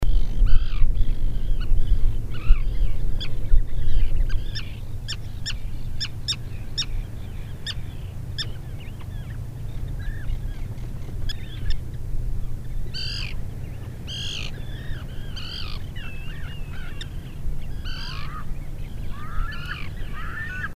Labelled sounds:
Common Tern (Sterna hirundo)
- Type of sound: call
- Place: Martha's Vineyard, MA, United States
- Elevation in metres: 0
- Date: 2005-08-06